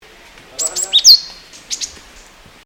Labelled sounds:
Cinereous Tit (Parus cinereus)
- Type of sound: song
- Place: Nameri National Park, Assam, India
- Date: 2009-02-09
- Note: Rather short recording of a bird at Nameri Eco Camp